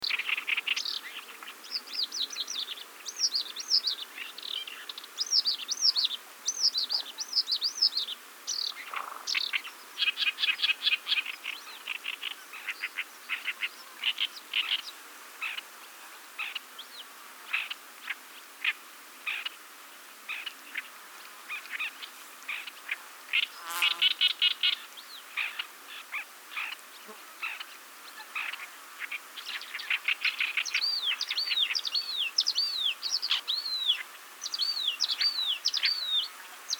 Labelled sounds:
Paddyfield Warbler (Acrocephalus agricola)
- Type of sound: song
- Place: Elsen Tasarkhai wetland, Tariat, Arkhangai, Mongolia
- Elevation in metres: 2100
- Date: 2017-06-02 06:22